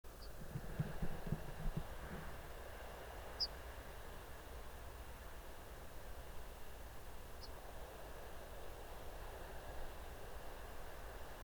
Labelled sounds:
Yellowhammer (Emberiza citrinella)
- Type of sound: call
- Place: Greifswalder Oie, Mecklenburg-Vorpommern, Germany
- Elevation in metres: 10
- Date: 2020-10-01 00:00